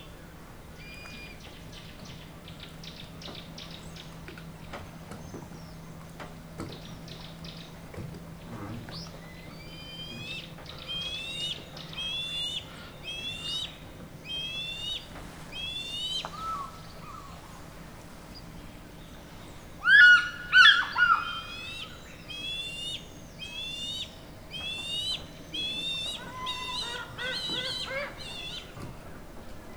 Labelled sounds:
African Fish Eagle (Haliaeetus vocifer)